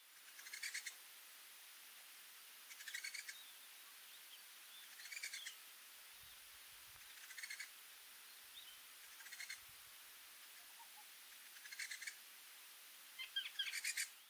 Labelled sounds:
Little Grey Woodpecker (Dendropicos elachus)
- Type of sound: call
- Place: Gandiolais, Saint-Louis, Senegal
- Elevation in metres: 10
- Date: 2016-04-01 08:00